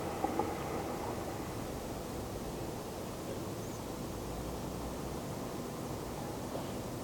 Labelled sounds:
Hawfinch (Coccothraustes coccothraustes)
- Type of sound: nocturnal flight call
- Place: Moeskroen, Henegouwen, Waals Gewest, Belgium
- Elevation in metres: 30
- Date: 2020-05-16 23:45
- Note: possibly this species, any opinion welcome